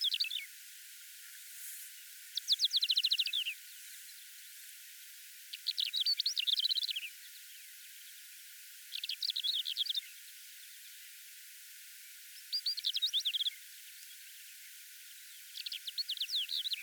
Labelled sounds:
Greater Short-toed Lark (Calandrella brachydactyla)
- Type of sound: song